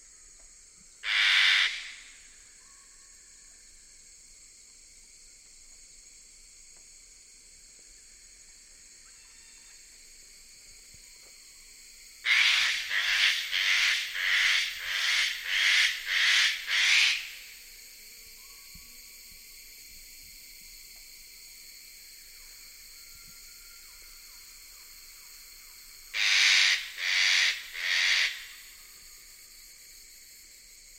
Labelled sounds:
Eclectus Parrot (Eclectus roratus)
- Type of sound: call